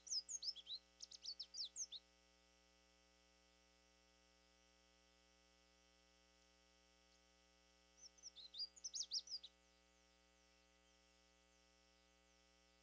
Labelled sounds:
Canada Warbler (Cardellina canadensis)
- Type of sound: song